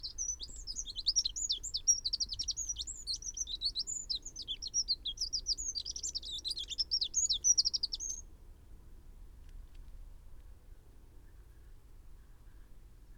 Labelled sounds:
Eurasian Wren (Troglodytes troglodytes)
- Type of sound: song, subsong
- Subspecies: troglodytes
- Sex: male
- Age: adult
- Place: Ryedale District (near Helperthorpe), North Yorkshire, England, United Kingdom
- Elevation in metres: 80
- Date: 2020-09-07 07:06